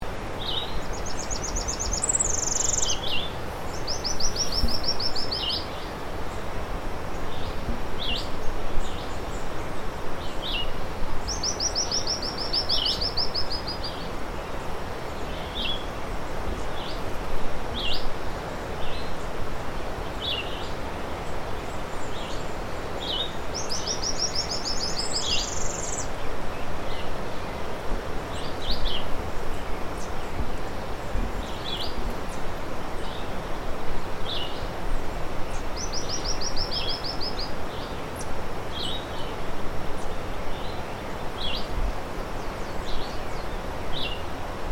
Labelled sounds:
Tropical Gnatcatcher (Polioptila plumbea)
- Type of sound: song
- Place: Sabanalarga, Antioquia, Colombia
- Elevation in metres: 750
- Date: 2017-06-18 08:00
- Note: A pair (probably breeding) seen and heard into woodland adyacent to forest edge. They were very active foraging within the branches. Recording distance was 10 meters